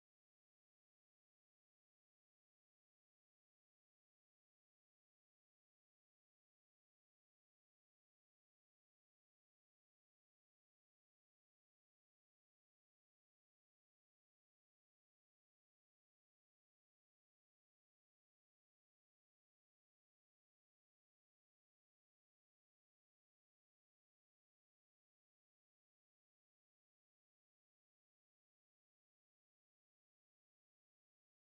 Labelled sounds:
Mourning Wheatear (Oenanthe lugens)
- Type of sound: song